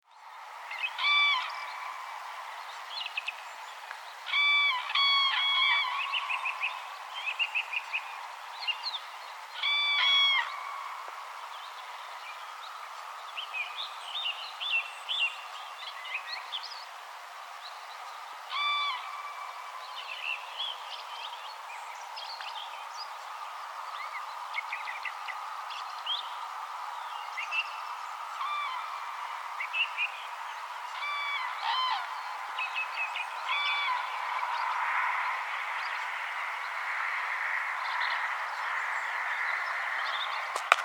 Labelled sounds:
Common Crane (Grus grus)
- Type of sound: call
- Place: Jerikonmäki, Kirkkonummi, Uusimaa, Finland
- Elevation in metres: 10
- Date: 2014-05-01 07:34
- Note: Calls from fields